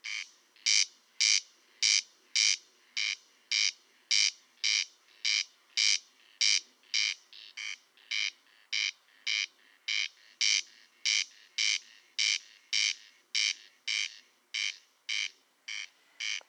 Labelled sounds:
Corn Crake (Crex crex)
- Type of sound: song